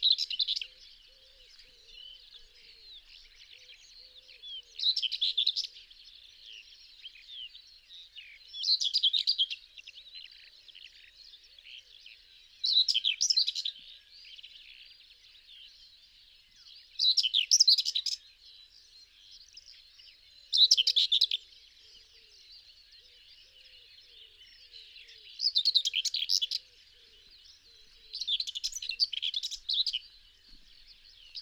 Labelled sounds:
Common Whitethroat (Curruca communis)
- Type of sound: song